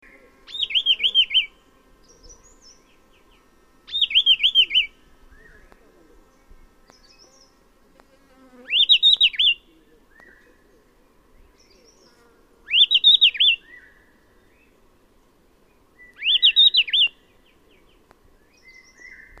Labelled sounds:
Naga Wren-Babbler (Spelaeornis chocolatinus)
- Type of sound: song
- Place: Khonoma Village, Nagaland, India
- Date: 2006-03-10